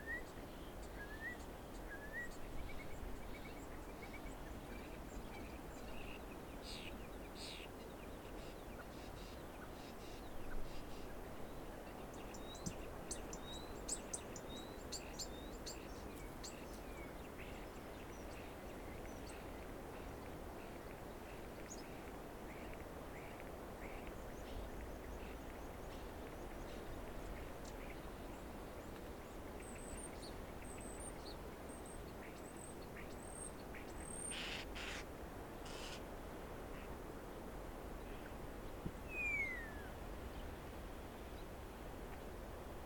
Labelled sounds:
Common Starling (Sturnus vulgaris)